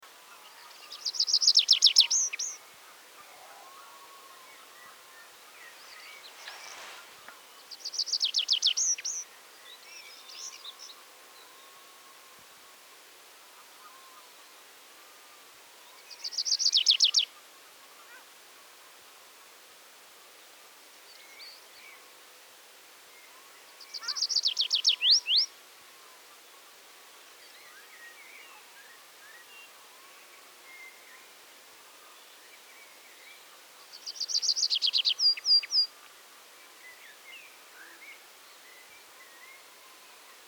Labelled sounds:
Tree Pipit (Anthus trivialis)
- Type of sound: song
- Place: Dwingelderveld, Drenthe, Netherlands
- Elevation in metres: 5
- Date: 2009-04-27